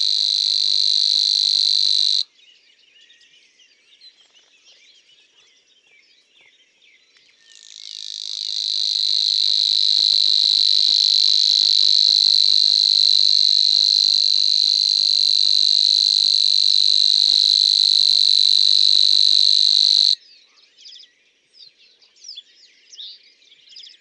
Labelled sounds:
Savi's Warbler (Locustella luscinioides)